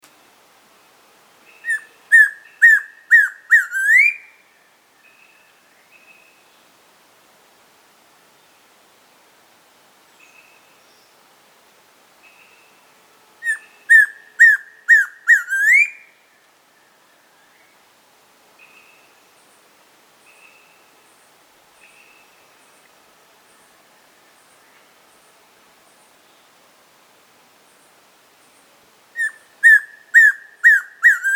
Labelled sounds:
Watkins's Antpitta (Grallaria watkinsi)
- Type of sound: song
- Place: Jorupe NR, Loja, Ecuador
- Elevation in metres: 650
- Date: 2018-03-26